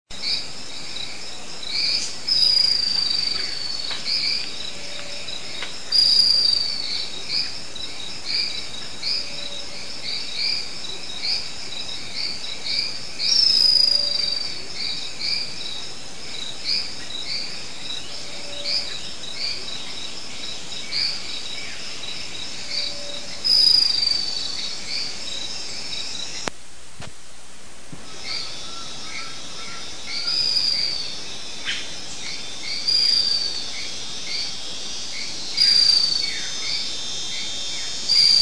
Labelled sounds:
Rufous-necked Puffbird (Malacoptila rufa)
- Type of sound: song
- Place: Tucuruí dam, left margin of the lake, state of Pará, Brazil
- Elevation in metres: 50
- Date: 2006-12-12 06:30
- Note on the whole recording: undergrowth in a land forest. First part is natural, the others are after playback